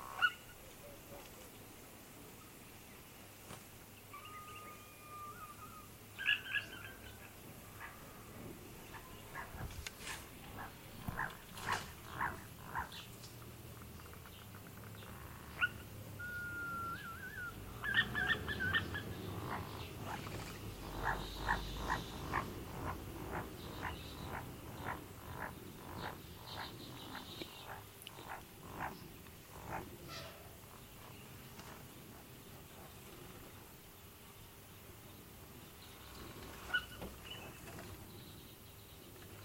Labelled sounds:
African Green Pigeon (Treron calvus)
- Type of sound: call